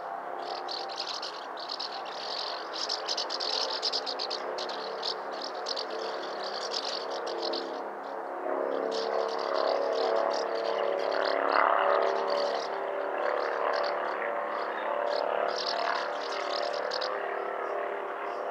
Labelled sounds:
Common House Martin (Delichon urbicum)
- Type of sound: flight call